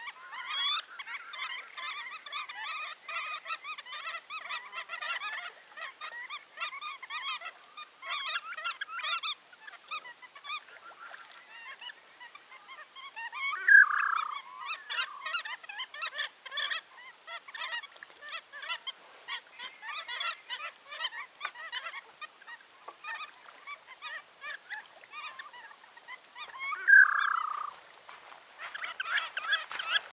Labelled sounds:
Hooded Grebe (Podiceps gallardoi)